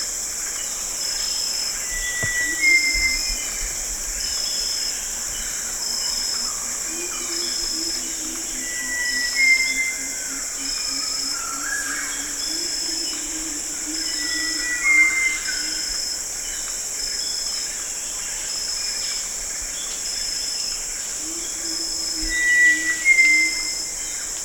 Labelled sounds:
Bornean Wren-Babbler (Ptilocichla leucogrammica)
- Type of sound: song